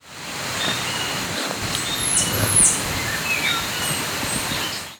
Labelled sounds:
Grey-headed Tanager (Eucometis penicillata)
- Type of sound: call
- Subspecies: cristata
- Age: adult
- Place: Cacique Térama Natural reserve, vereda Térama, El Peñón, Cundinamarca, Colombia
- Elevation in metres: 1600
- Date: 2021-05-09 14:00